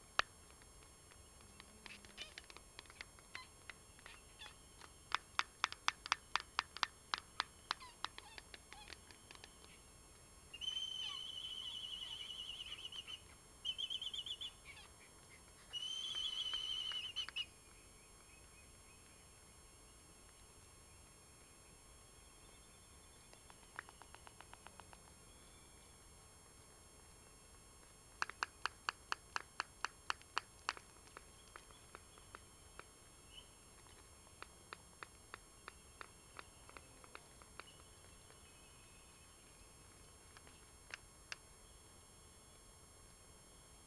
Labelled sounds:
Laysan Albatross (Phoebastria immutabilis)
- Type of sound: call